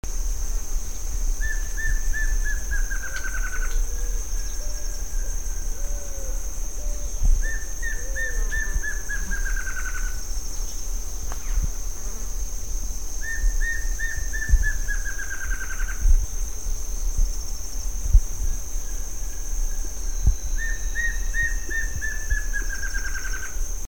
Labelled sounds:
Plain Antvireo (Dysithamnus mentalis)
- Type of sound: bouncing ball
- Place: PROCOSARA, PN San Rafael, Paraguay
- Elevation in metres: 300
- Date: 2007-03-17
- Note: fast trills decreasing in pitch